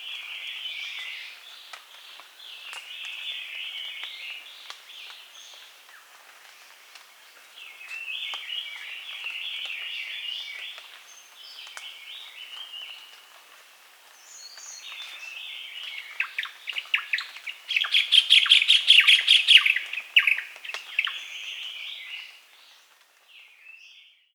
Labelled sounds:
Bronzed Drongo (Dicrurus aeneus)
- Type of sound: song